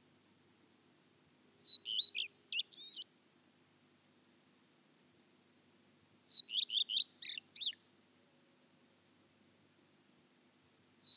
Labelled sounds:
Common Redstart (Phoenicurus phoenicurus)
- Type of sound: song